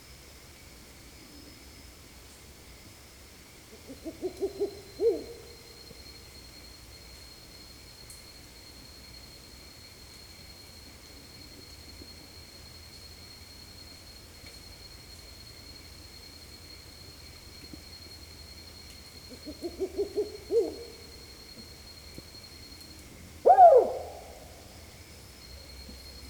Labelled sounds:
Black-banded Owl (Strix huhula)